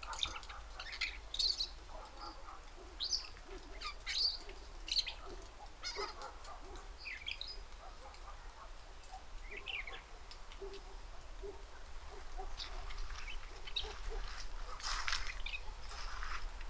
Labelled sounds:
Great Grey Shrike (Lanius excubitor)